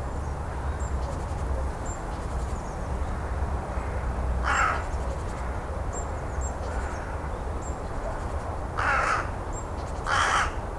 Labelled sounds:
Hooded Crow (Corvus cornix)
- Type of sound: call